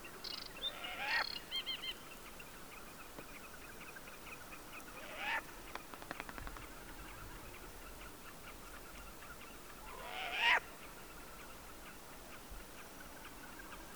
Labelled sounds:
Short-eared Owl (Asio flammeus)